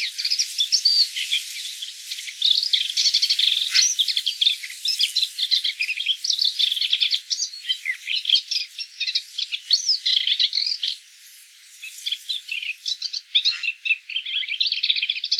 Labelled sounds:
Moustached Warbler (Acrocephalus melanopogon)
- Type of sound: song